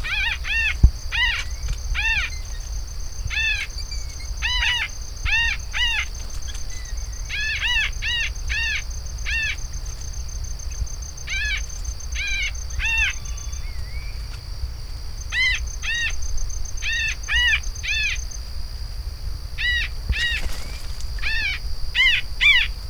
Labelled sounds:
Marsh Antwren (Formicivora acutirostris)